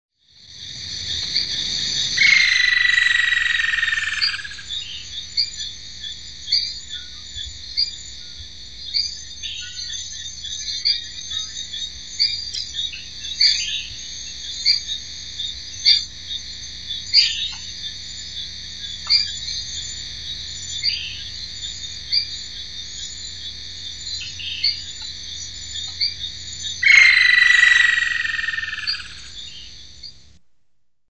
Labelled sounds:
Zimmer's Woodcreeper (Dendroplex kienerii)
- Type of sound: song
- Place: Iranduba, AM, Brazil
- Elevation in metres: 38
- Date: 2005-03-20 5:15